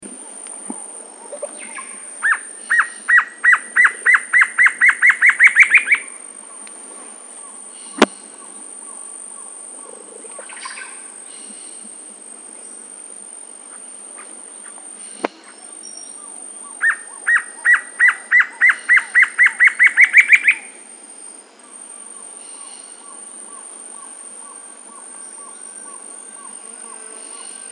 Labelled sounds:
Black-crested Antshrike (Sakesphorus canadensis)
- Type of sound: song
- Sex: male
- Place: Carauari, State of Amazonas, Brazil
- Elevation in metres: 100
- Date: 2014-12-04 08:30